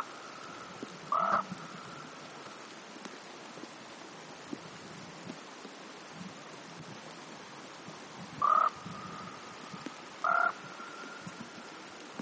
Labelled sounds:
Northern Raven (Corvus corax)
- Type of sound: call